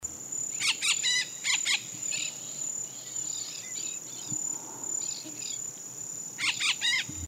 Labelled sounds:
Red-shouldered Macaw (Diopsittaca nobilis)
- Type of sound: flight call
- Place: Ferreira Gomes, Amapá, Brazil
- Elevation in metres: 70
- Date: 2017-06-23 06:30